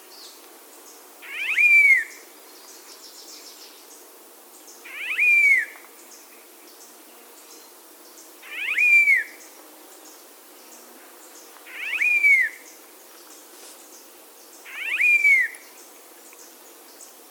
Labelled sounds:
Chestnut-sided Shrike-Vireo (Vireolanius melitophrys)
- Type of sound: song